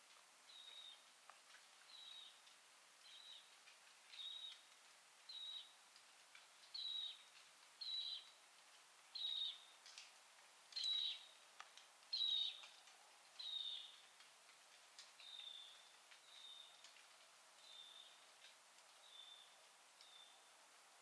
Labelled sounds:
Dunlin (Calidris alpina)
- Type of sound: flight call
- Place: Thetford, Norfolk, United Kingdom
- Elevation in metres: 10
- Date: 2017-08-05 02:16